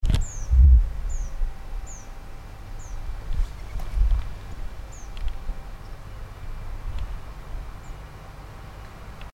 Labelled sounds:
Olive-backed Pipit (Anthus hodgsoni)
- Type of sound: call
- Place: Fuerteventura (near Costa Calma), Las Palmas, Canarias, Spain
- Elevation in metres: 10
- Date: 2019-11-26 11:00